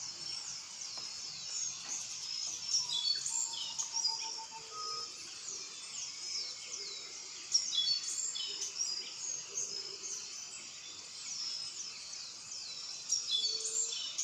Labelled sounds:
Orange-billed Nightingale-Thrush (Catharus aurantiirostris)
- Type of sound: song
- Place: El Valle de Antón, Coclé Province, Panama
- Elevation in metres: 600
- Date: 2021-06-27 05:50
- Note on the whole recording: A creek and cicadas in the background. Edited to remove very loud cicadas